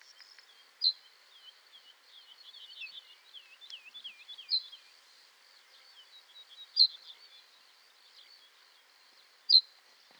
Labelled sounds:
Ortolan Bunting (Emberiza hortulana)
- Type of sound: alarm call, call, flight call, song
- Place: Puimoisson, Alpes-de-Haute-Provence, Provence-Alpes-Côte d'Azur, France
- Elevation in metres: 650
- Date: 2018-06-17 06:30